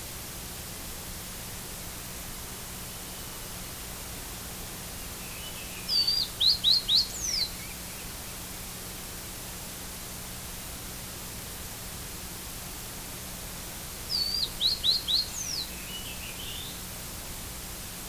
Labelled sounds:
Slaty Brushfinch (Atlapetes schistaceus)
- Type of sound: song
- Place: Sonsón, Antioquia, Vereda San Francisco, Cerro de las Palomas, Páramo de Sonsón, Colombia
- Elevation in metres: 3000
- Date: 2010-01-05 06:20
- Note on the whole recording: Ref: Tape OHM066A 0100. One bird seen in dense brush. Secondary forest. Natural vocalization. 30 m to mic